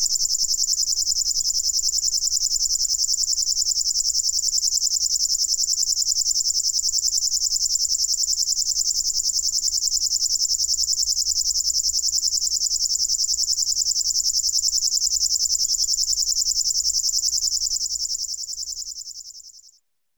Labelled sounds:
River Warbler (Locustella fluviatilis)
- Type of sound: song